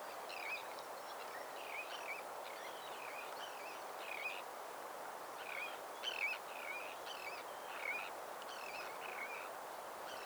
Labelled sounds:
Sandwich Tern (Thalasseus sandvicensis)
- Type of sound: flight call